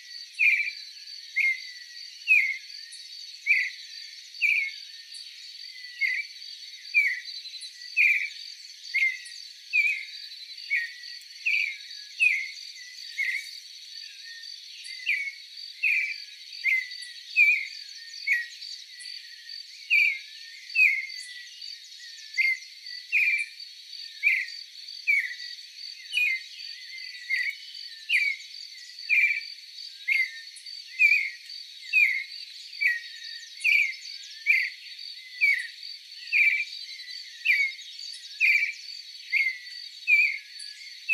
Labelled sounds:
Maranon Thrush (Turdus maranonicus)
- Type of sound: song